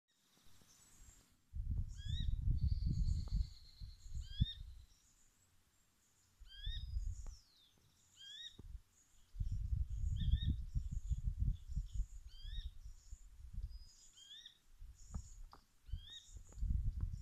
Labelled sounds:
Rufous Spinetail (Synallaxis unirufa)
- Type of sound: song
- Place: Bojacá, Cundinamarca, Colombia
- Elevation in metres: 2400
- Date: 2018-09-01 10:00